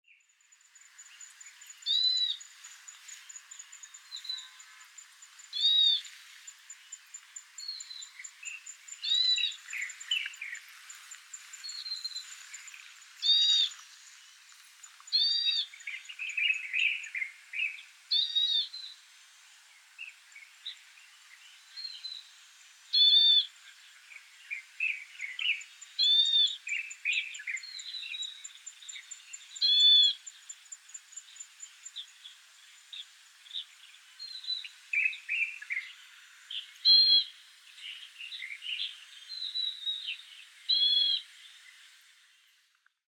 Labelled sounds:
Yellow-bellied Prinia (Prinia flaviventris)
- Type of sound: call, song
- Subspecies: sonitans
- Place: Xiamen Botanical Garden, Xiamen, Fujian, China
- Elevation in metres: 170
- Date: 2020-08-02 16:30